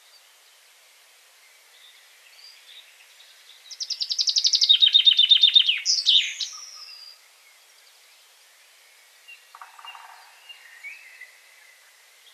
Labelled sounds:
Common Chaffinch (Fringilla coelebs)
- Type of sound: song